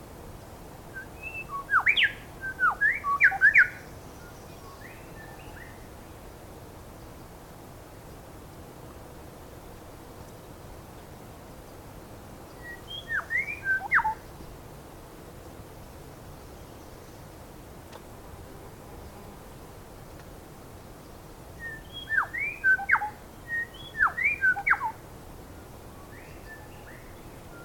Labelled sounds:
Whiskered Wren (Pheugopedius mystacalis)